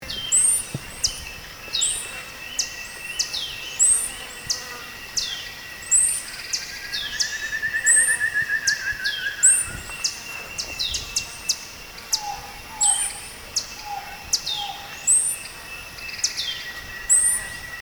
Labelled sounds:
Paradise Tanager (Tangara chilensis)
- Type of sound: call
- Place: Cristalino Jungle Lodge, Alta Floresta, Mato Grosso, Brazil
- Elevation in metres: 260
- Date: 2018-08-21 06:00
- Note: Very high-pitched exhaled sounding calls spaced about every 2-3 seconds, starting at ~0:00.5s. Different type of 'chip' call between each high-pitched call. Bird about 50ft away in canopy of terra firme